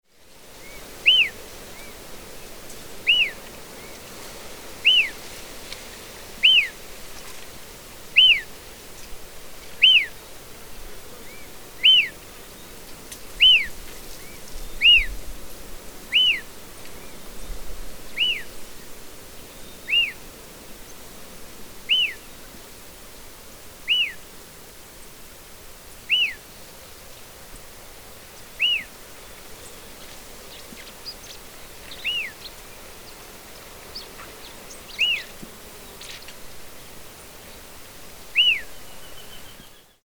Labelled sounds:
Chilean Elaenia (Elaenia chilensis)
- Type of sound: call
- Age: adult
- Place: Campo Formoso, Bahia, Brazil
- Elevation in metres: 1000
- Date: 2021-03-28 09:30